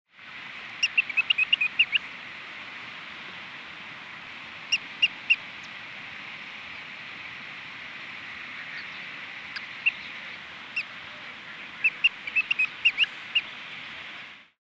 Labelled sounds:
Blue-breasted Bee-eater (Merops variegatus)
- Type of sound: call, song
- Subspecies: bangweoloensis
- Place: Area north of Kasama, Northern Province, Zambia
- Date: 2016-09-16 16:00